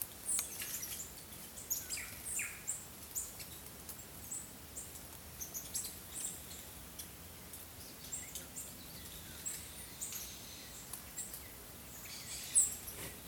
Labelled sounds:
Gilt-edged Tanager (Tangara cyanoventris)
- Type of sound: call
- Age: adult, uncertain
- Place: São José dos Campos, São Paulo, Brazil
- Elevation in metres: 950
- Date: 2022-07-26 16:35